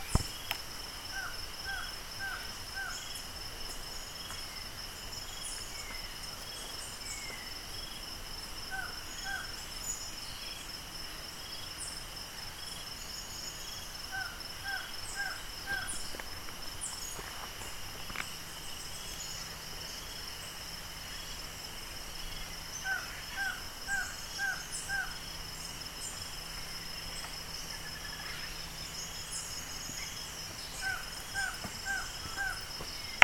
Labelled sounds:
Uniform Antshrike (Thamnophilus unicolor)
- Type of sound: song
- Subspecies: unicolor
- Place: Reserva Maycu, Nangaritza, Provincia de Zamora Chinchipe, Ecuador
- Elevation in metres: 1000
- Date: 2014-02-18 07:30